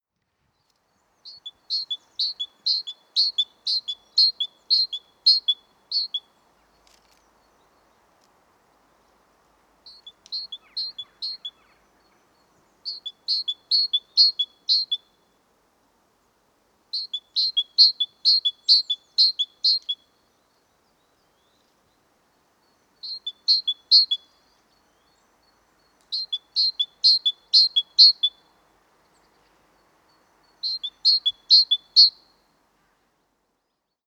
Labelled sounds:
Great Tit (Parus major)
- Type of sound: song
- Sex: male
- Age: adult
- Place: Nygården Staberg, Falun Municipality, Dalarnas län, Sweden
- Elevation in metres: 120
- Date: 2020-03-21 15:00